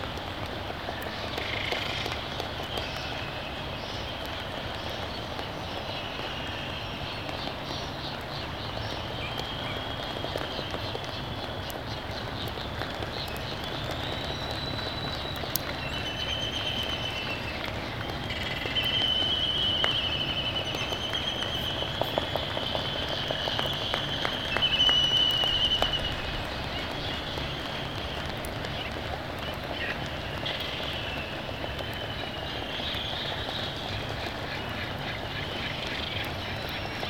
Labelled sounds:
Laysan Albatross (Phoebastria immutabilis)